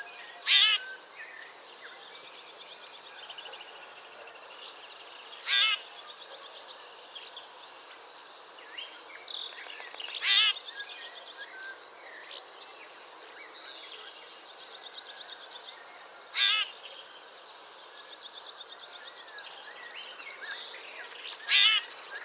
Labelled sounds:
Black-vented Oriole (Icterus wagleri)
- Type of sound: song
- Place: San Agustín Etla, San Pablo Etla, Oaxaca, Mexico
- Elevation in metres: 1700
- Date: 2021-06-08 07:00